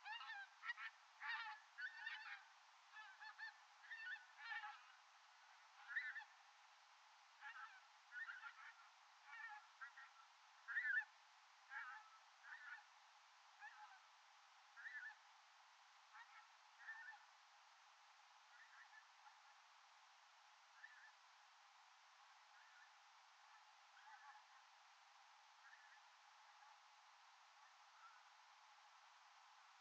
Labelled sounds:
Pink-footed Goose (Anser brachyrhynchus)
- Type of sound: nocturnal flight call